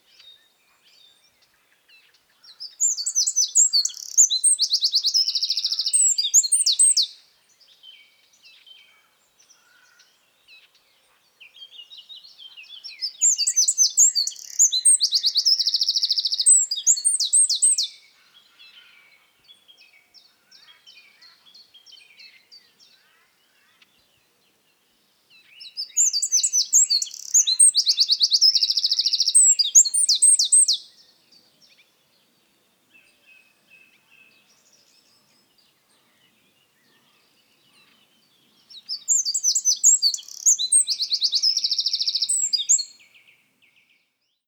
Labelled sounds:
Eurasian Wren (Troglodytes troglodytes)
- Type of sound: song